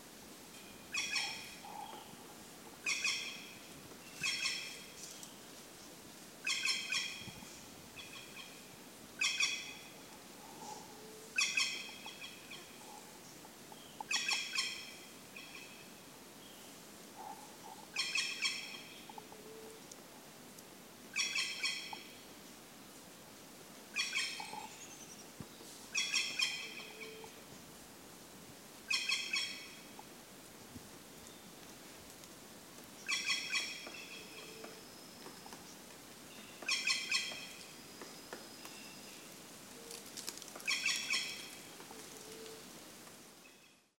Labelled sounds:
White-tailed Jay (Cyanocorax mystacalis)
- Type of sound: call